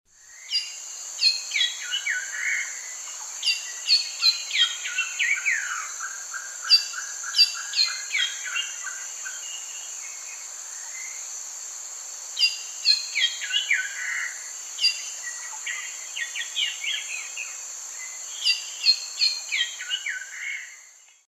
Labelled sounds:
Blue-grey Saltator (Saltator coerulescens)
- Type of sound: song
- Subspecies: azarae
- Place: Orellana: 'Yuturi Lodge', s-bank Río Napo, Ecuador
- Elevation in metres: 220